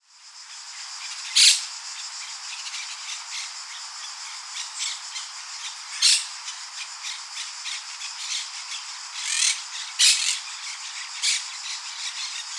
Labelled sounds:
Monk Parakeet (Myiopsitta monachus)
- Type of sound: call
- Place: Turtle Parthenon (near Athina), Attica, Decentralized Administration of Attica, Greece
- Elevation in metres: 90
- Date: 2023-09-08 14:46